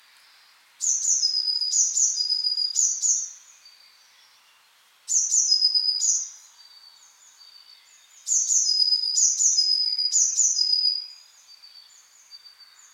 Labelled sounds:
Eurasian Blue Tit (Cyanistes caeruleus)
- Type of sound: song
- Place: Baden-Württemberg (near Eggenstein-Leopoldshafen), Karlsruhe, Baden-Württemberg, Germany
- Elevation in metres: 110
- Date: 2017-04-09 06:00